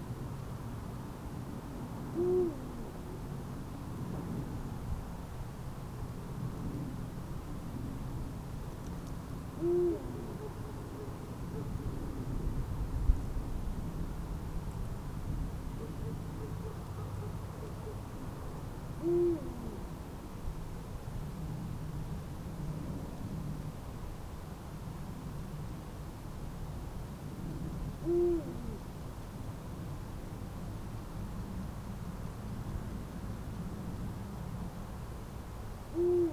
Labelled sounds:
Eurasian Eagle-Owl (Bubo bubo)
- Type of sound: song